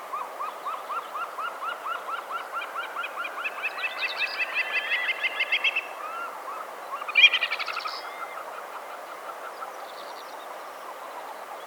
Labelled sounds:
Altai Snowcock (Tetraogallus altaicus)